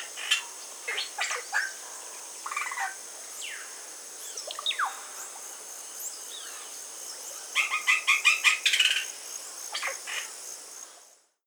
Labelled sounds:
Yellow-rumped Cacique (Cacicus cela)
- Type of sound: song